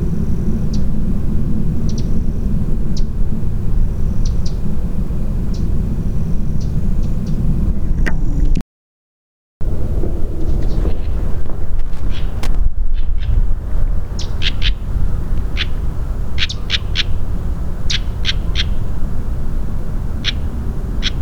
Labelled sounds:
Sedge Wren (Cistothorus stellaris)
- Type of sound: call